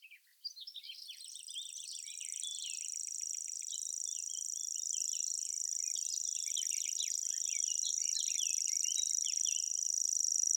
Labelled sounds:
Common Grasshopper Warbler (Locustella naevia)
- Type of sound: song
- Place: Azat-le-Ris, Haute-Vienne, Nouvelle-Aquitaine, France
- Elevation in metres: 220
- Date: 2017-05-17 13:32